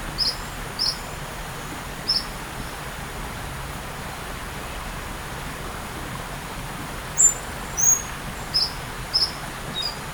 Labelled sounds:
Scaly-breasted Hummingbird (Phaeochroa cuvierii)
- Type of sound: song